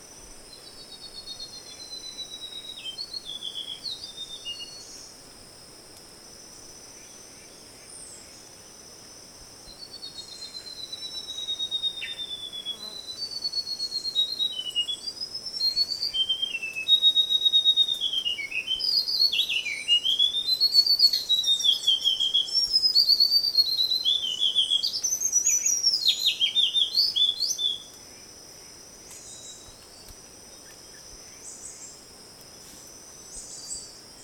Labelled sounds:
White-browed Shortwing (Brachypteryx montana)
- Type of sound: song
- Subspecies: mindanensis
- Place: Mount Kitanglad, Mindanao, Philippines
- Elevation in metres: 1300
- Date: 2014-03-24 08:00